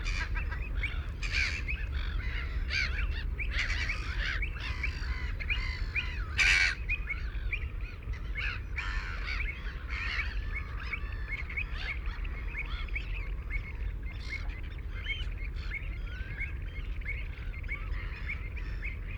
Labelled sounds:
Pied Avocet (Recurvirostra avosetta)